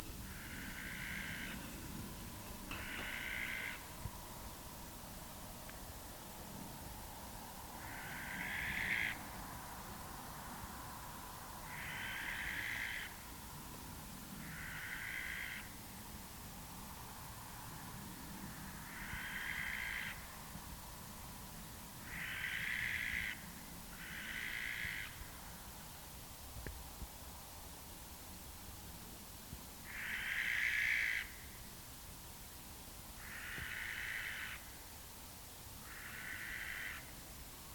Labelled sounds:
Western Barn Owl (Tyto alba)
- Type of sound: song
- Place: Rodersdorf, Dorneck, Solothurn, Switzerland
- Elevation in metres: 380
- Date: 2019-05-07 23:00